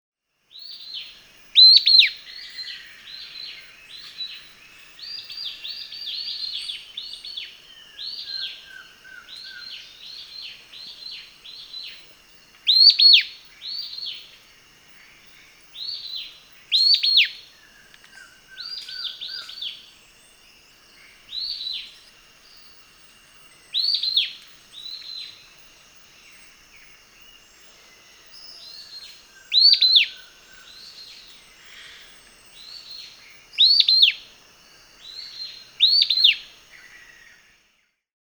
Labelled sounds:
Dot-backed Antbird (Hylophylax punctulatus)
- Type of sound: song
- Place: Cristalino Jungle Lodge, MT, Brazil
- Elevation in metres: 200
- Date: 2011-09-01 7:05